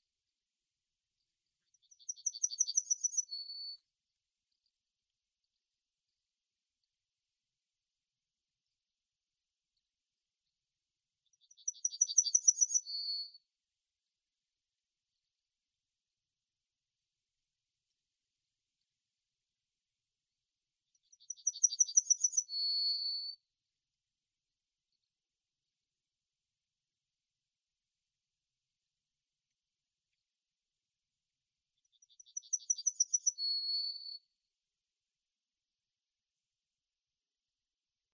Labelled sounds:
Yellowhammer (Emberiza citrinella)
- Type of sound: song